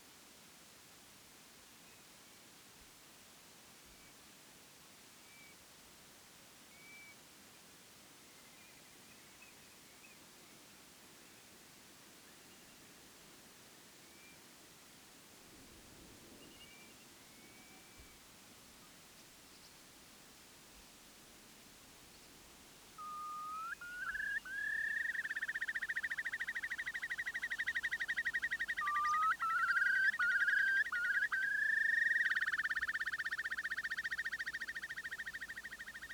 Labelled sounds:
Eurasian Whimbrel (Numenius phaeopus)